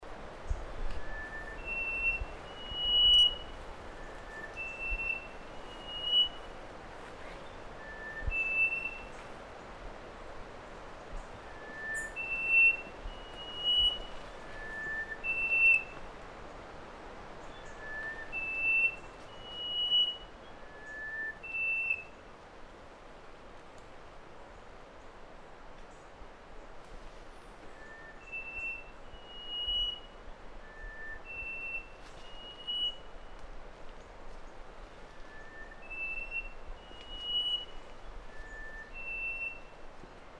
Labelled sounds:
Chestnut-breasted Wren (Cyphorhinus thoracicus)
- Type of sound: song
- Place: Clarita Botero, Ibagué, Tolima, Colombia
- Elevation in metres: 1600
- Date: 2008-12-03